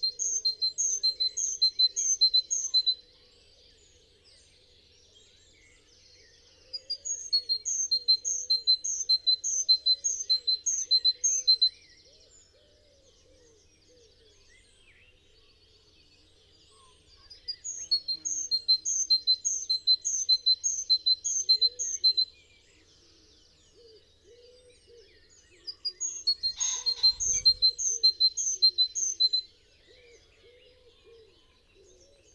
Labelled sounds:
Great Tit (Parus major)
- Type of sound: song